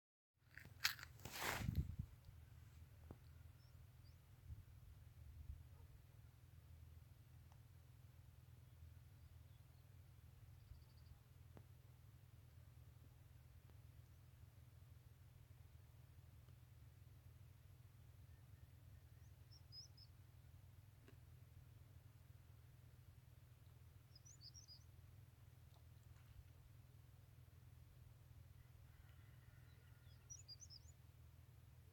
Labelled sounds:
Horned Lark (Eremophila alpestris)
- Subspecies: peregrina
- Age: adult
- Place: Pontezuela, Toca, Boyacá, Colombia
- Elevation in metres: 2700
- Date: 2017-07-02 16:30